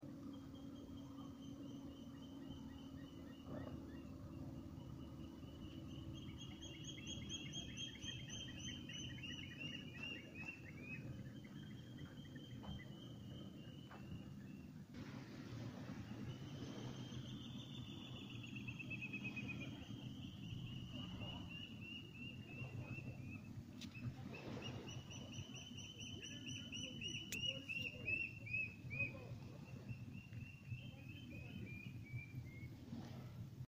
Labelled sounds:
Senegal Thick-knee (Burhinus senegalensis)
- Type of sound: song
- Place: Foundiougne, Fatick, Senegal
- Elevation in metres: 10
- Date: 2018-01-30 20:00